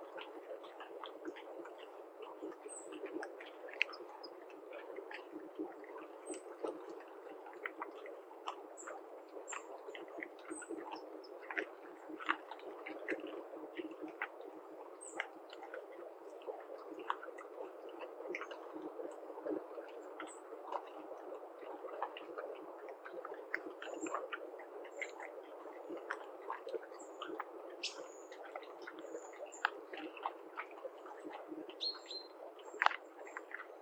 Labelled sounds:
Great Tit (Parus major)
- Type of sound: call